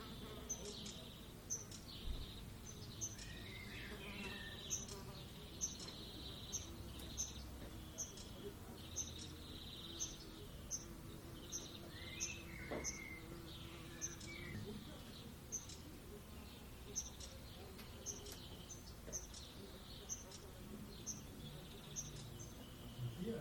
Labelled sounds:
Black Redstart (Phoenicurus ochruros)
- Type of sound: call
- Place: Region Hannover (near Uetze), Niedersachsen, Germany
- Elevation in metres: 60
- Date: 2021-05-31 22:12
- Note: Tascam DR-05X – recording not modified. Habitat: House gardens. Adult bird calls for the young ones